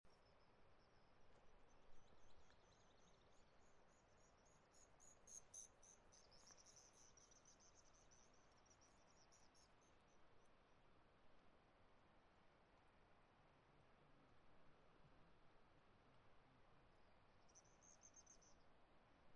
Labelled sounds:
Andean Swift (Aeronautes andecolus)
- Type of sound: call
- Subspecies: andecolus
- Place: Middle Cerro Tunari, Cochabamba dept., Bolivia
- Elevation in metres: 3400
- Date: 2016-09-11 16:00